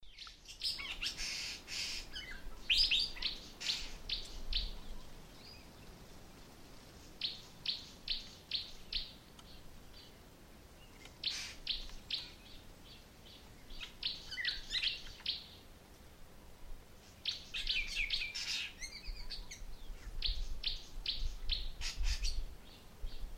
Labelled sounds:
Black-bellied Starling (Notopholia corusca)
- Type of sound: call
- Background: Sombre Greenbul (Andropadus importunus)
- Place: Bathurst, Eastern Cape, South Africa
- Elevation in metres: 260
- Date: 2014-08-05 10:00